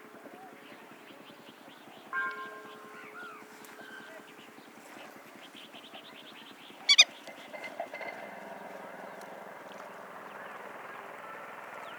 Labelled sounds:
River Lapwing (Vanellus duvaucelii)
- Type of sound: call
- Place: Irrawaddy bank, Bagan, Myanmar
- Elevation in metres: 50
- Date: 2020-03-09 17:12
- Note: Called on take-off